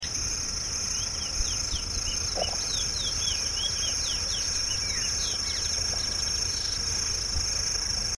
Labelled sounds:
Chestnut-bellied Seed Finch (Sporophila angolensis)
- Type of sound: song
- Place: Firminópolis, Goiás. Corrégo Pai Felipe., Brazil
- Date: 2007-04-20 10:20
- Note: Macho vocalizando em ambiente alagados (juncais) em árvores altas, ipê ( Tabebuia serratifolia) Muito arisco